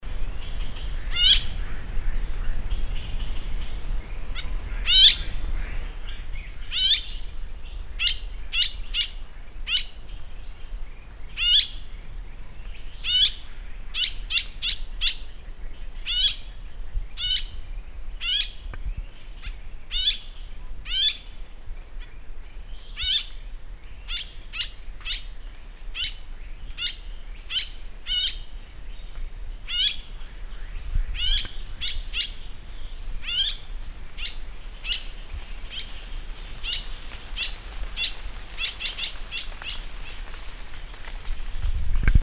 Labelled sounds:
Olive Bulbul (Iole viridescens)
- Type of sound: call
- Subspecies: cinnamomeoventris
- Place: Kaeng Krachan National Park, Tambon Huai Mae Priang, Amphoe Kaeng Krachan, Chang Wat Phetchaburi, Thailand
- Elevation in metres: 950
- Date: 2012-06-14 15:30